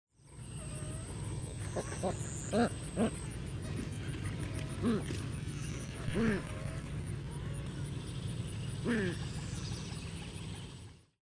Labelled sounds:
American White Ibis (Eudocimus albus)
- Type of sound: flight call
- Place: Viera Wetlands, Florida, United States
- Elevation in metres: 10
- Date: 2013-06-24 08:51
- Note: calls from two-bird chase